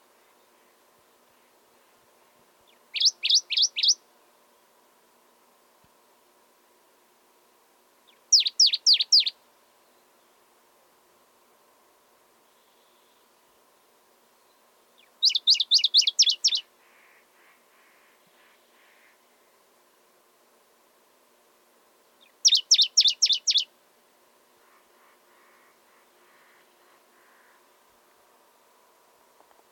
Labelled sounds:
Dusky Warbler (Phylloscopus fuscatus)
- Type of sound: song
- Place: Inje-gun, Gangwon-do, South Korea
- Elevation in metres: 1650
- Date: 2020-07-03 5:34